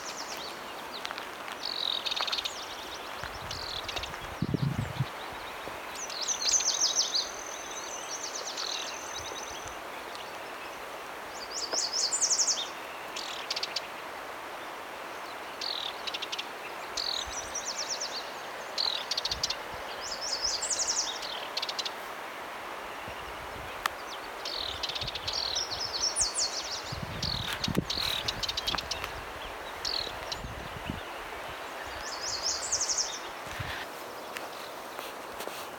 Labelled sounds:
House Wren (Troglodytes aedon)
- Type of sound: song
- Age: adult
- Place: Old St Vrain Rd, Boulder Cty, CO, United States
- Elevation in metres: 1700
- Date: 2021-05-14 8:52
- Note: natural vocalization from singing bird near cavity, bird number 1